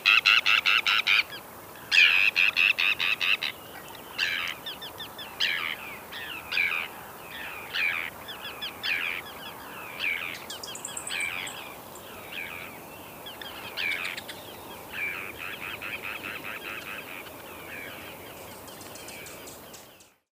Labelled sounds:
Forster's Tern (Sterna forsteri)
- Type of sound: flight call